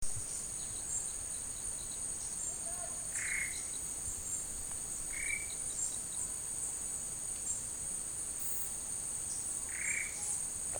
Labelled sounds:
Bay Wren (Cantorchilus nigricapillus)
- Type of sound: call
- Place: Peñalosa (Lloró), Chocó, Colombia
- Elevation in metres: 60
- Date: 2014-12-22 15:14
- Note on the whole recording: Dense wet forest (understory)